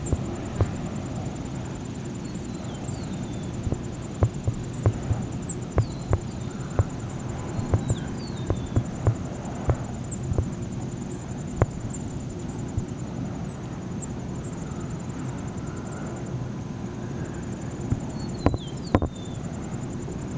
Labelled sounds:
Eastern Meadowlark (Sturnella magna)
- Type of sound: song